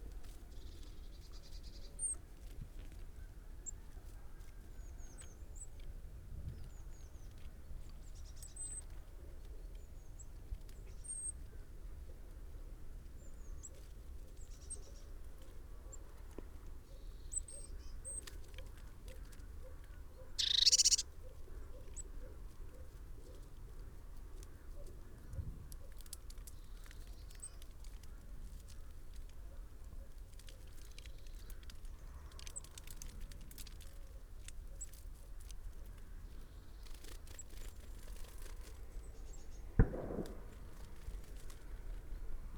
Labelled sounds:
Eurasian Blue Tit (Cyanistes caeruleus)